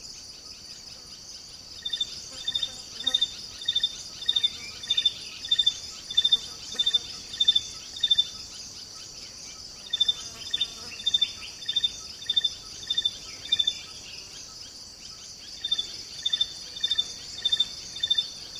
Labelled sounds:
Stierling's Wren-Warbler (Calamonastes stierlingi)
- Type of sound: song